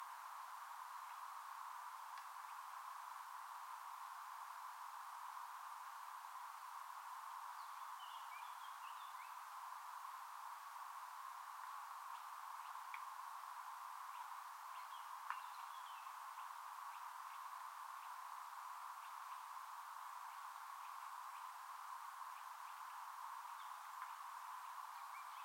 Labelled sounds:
Eurasian Blackcap (Sylvia atricapilla)
- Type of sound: song
- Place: Siebentischwald, Augsburg, Bavarian Swabia, Bavaria, Germany
- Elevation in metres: 500
- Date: 2015-09-04 07:00
- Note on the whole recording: " strong reduced song at beggining of autumn" -- in mixed forest - :sound was trapped